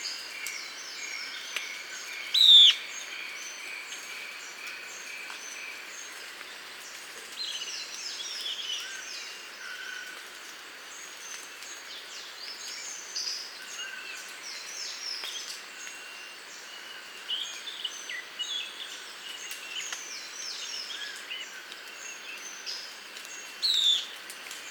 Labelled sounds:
Euler's Flycatcher (Lathrotriccus euleri)
- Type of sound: song